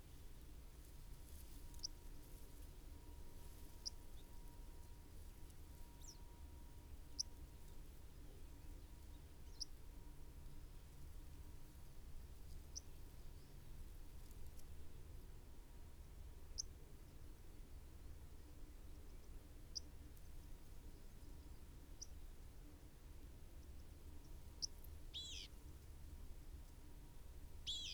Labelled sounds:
Corn Bunting (Emberiza calandra)
- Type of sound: call